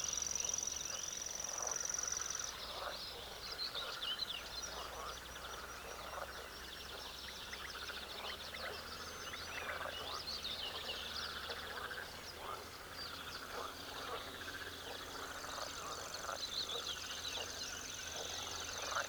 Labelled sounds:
Common Grasshopper Warbler (Locustella naevia)
- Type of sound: song